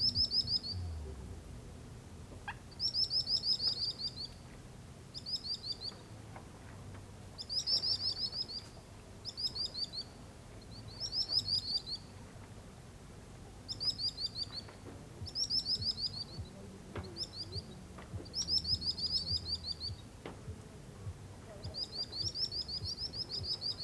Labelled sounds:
Common Sandpiper (Actitis hypoleucos)
- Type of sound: call